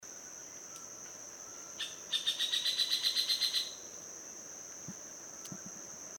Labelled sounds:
Little Woodpecker (Veniliornis passerinus)
- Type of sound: song
- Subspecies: olivinus
- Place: Pousada Araras, Pantanal, MT, Brazil
- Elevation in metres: 120
- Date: 2003-12-04 09:44
- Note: Araras Eco Lodge. Seasonally flooded gallery forest